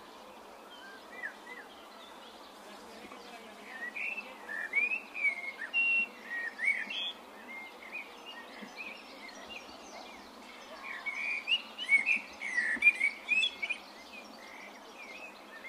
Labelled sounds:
Common Blackbird (Turdus merula)
- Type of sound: song